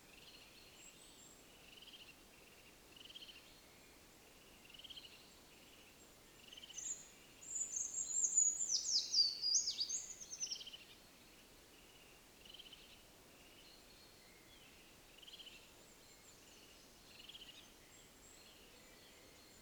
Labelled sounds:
Eurasian Treecreeper (Certhia familiaris)
- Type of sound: song